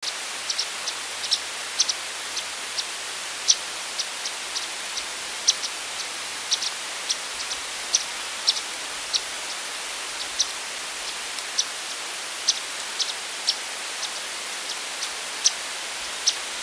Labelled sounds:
Tickell's Leaf Warbler (Phylloscopus affinis)
- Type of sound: call
- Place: Kanaan Devan Hills, Munnar, Kerala, India
- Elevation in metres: 1700
- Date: 2006-02-13 18:00
- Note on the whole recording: At least 3 birds before going to roost